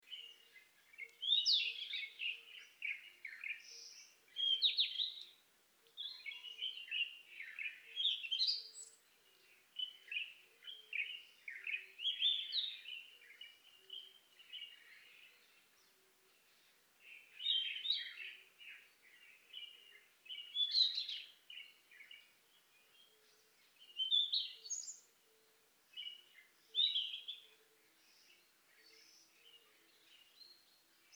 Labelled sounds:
Yellow-rumped Flycatcher (Ficedula zanthopygia)
- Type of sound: song
- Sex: male
- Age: adult
- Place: 华东疗养院, Wu Xi Shi, Jiang Su Sheng, China
- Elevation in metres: 30
- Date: 2023-06-02 05:16
- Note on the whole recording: immature one